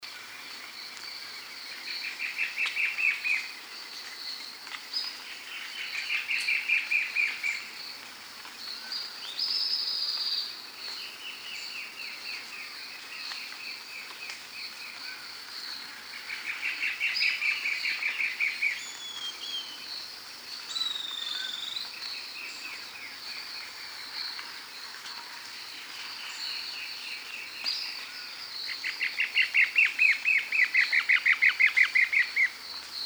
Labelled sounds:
Silvery-flanked Antwren (Myrmotherula luctuosa)
- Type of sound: song
- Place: Reserva Biológica de Sooretama, ES, Brazil
- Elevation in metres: 60
- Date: 1999-04-28 06:10